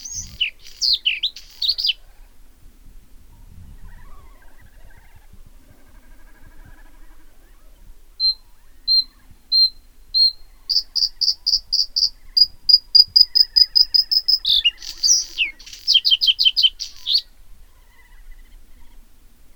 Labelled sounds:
Bluethroat (Luscinia svecica)
- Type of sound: song